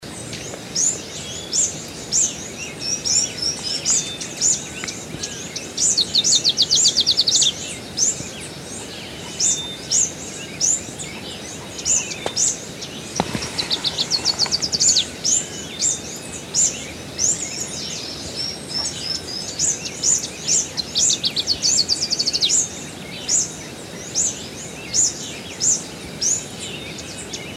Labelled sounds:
Rufous-chested Tanager (Thlypopsis ornata)
- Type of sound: dawn song
- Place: Azuay: upper Yunguilla Valley, Ecuador
- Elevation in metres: 1650
- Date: 2000-04-14